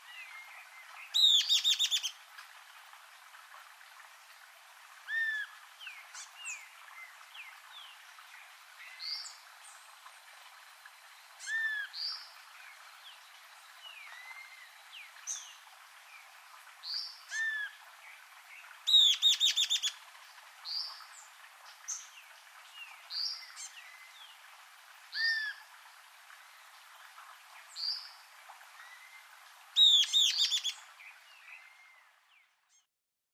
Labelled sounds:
Euler's Flycatcher (Lathrotriccus euleri)
- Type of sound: song
- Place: Caraca Monastery, Minas Gerais, Brazil
- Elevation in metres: 800
- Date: 2016-09-21 08:30